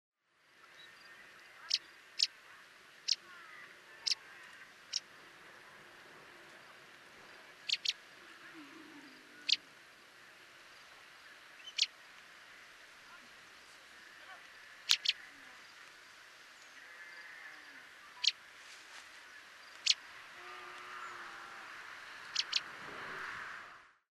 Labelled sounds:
African Pipit (Anthus cinnamomeus)
- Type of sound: call
- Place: Gefersa reservoir, Addis Ababa, Ethiopia
- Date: 2015-11-29 15:00